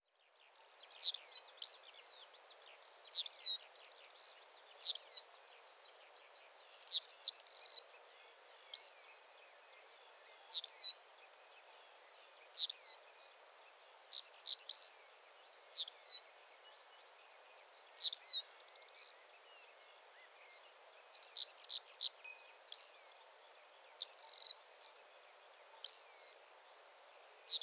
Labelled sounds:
Eurasian Skylark (Alauda arvensis)
- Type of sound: call
- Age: adult
- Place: Comarca Vaqueira (near Ferroy), Asturias, Principado de Asturias, Spain
- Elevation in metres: 900
- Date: 2023-06-01 08:00
- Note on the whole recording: Bird perched and raised by my presence. It has perched and started to claim from the ground